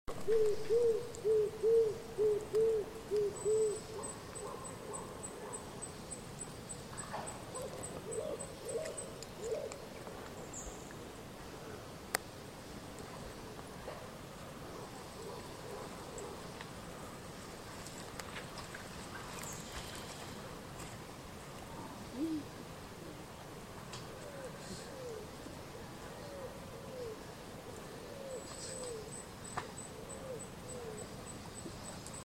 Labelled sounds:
Claret-breasted Fruit Dove (Ptilinopus viridis)
- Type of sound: call
- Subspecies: lewisii
- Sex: male
- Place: Isaisao Resort near Suavanao, Isabel Province, Solomon Islands
- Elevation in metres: 40
- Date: 2014-09-17 10:30
- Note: Calling in forest on the ridge behind the lodge